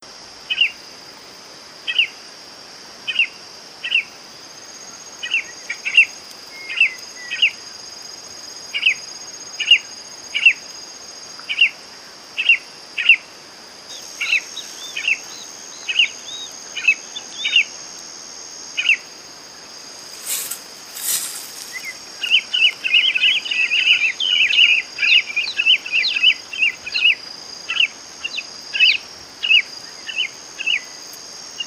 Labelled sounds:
Yellow-rumped Marshbird (Pseudoleistes guirahuro)
- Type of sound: song
- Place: Piscicultura - Goiânia, Goiânia, Goiás, Brazil
- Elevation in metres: 700
- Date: 2019-05-16 18:02